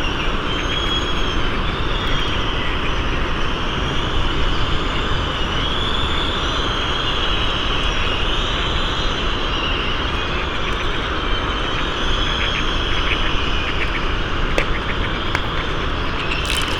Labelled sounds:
Laysan Duck (Anas laysanensis)
- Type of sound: call